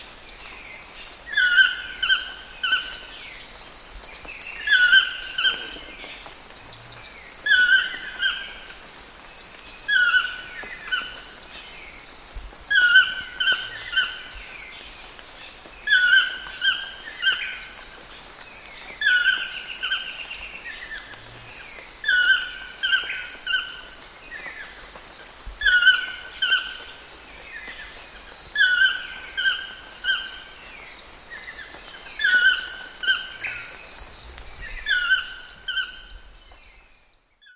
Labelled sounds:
Yellow-throated Toucan (Ramphastos ambiguus)
- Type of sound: song